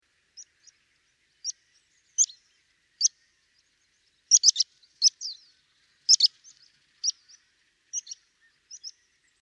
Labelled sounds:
Meadow Pipit (Anthus pratensis)
- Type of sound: flight call
- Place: Achterhaven Zeebrugge, West-Vlaanderen, Belgium
- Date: 2007-09-30 10:55